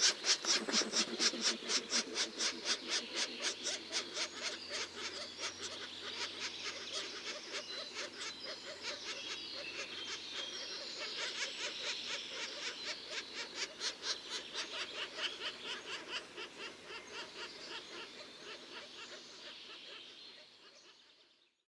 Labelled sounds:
Black Woodpecker (Dryocopus martius)
- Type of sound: begging call